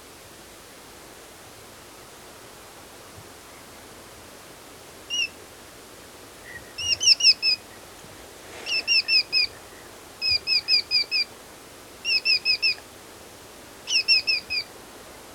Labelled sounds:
Paramillo Tapaculo (Scytalopus canus)
- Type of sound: call